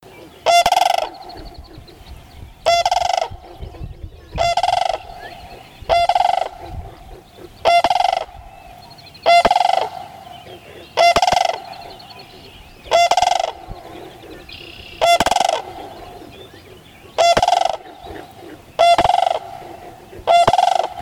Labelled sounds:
Sandhill Crane (Antigone canadensis)
- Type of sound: call
- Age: adult
- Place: Perry Memorial Conservation Area, Johnson County, Missouri, United States
- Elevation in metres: 200
- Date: 2019-05-30 06:30